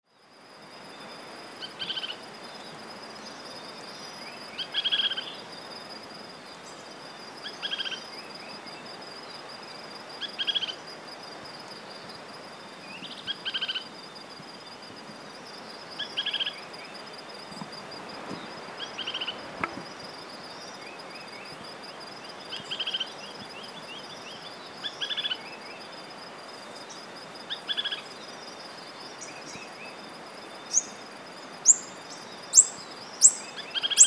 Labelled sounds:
Dark-breasted Spinetail (Synallaxis albigularis)
- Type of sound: song
- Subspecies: albigularis
- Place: Comunidad Napurak, Yacuambi, Zamora Chinchipe, Ecuador
- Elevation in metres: 950
- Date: 2014-06-24 17:30